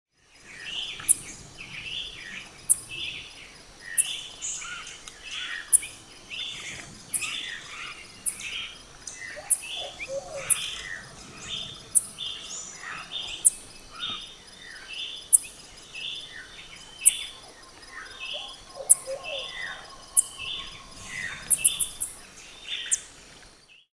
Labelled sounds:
Blue-necked Tanager (Stilpnia cyanicollis)
- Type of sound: call
- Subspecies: caeruleocephala
- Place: Wildsumaco, 5km NW Guagua Sumaco, Napo, Ecuador
- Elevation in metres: 1450
- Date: 2011-02-27 11:10